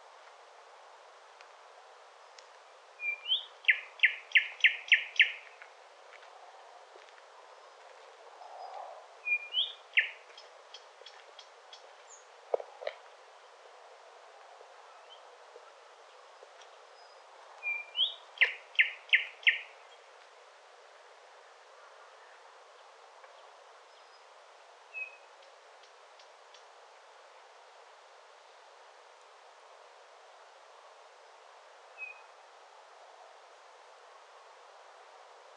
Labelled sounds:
Thrush Nightingale (Luscinia luscinia)
- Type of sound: song